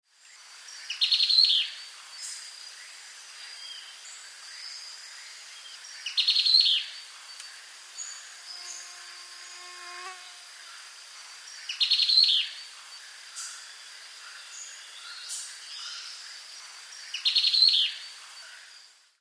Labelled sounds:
Tawny-chested Flycatcher (Aphanotriccus capitalis)
- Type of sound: song
- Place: Rancho Naturalista, Costa Rica
- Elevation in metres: 950
- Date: 2016-09-20 06:30
- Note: High-pass filter used, intervals shortened. Recorded at the moth light; forested area